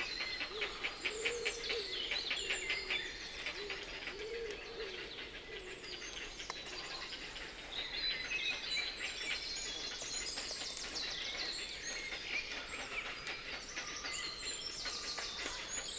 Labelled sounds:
Grey Heron (Ardea cinerea)